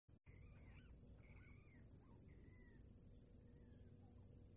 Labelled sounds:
Water Rail (Rallus aquaticus)
- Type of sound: call
- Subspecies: aquaticus
- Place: Vecchiano, Provincia di Pisa, Toscana, Italy
- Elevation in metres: 0
- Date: 2016-12-31 10:00